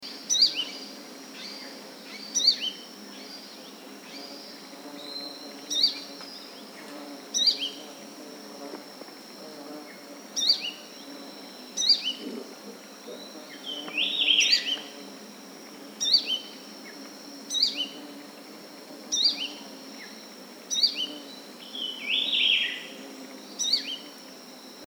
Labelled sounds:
Flame-breasted Sunbird (Cinnyris solaris)
- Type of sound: call
- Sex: male
- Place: Kisol, Flores, Indonesia
- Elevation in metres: 160
- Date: 2012-08-13 10:00
- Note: Forest edge, male giving calls and song